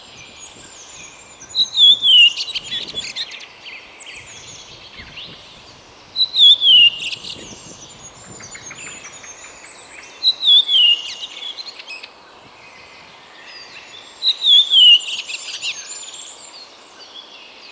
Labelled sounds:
Redwing (Turdus iliacus)
- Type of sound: song